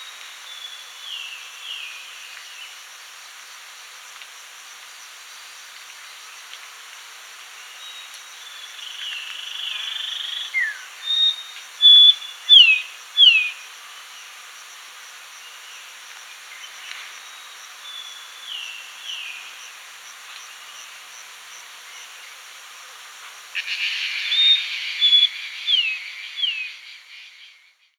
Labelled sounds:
Black-winged Cuckooshrike (Lalage melaschistos)
- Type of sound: song